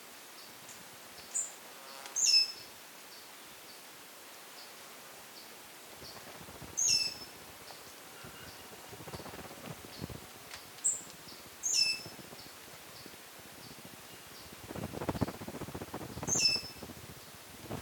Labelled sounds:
Cundinamarca Antpitta (Grallaria kaestneri)
- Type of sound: song
- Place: Guayabetal, Cundinamarca, Colombia
- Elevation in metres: 2100
- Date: 2021-12-06 08:00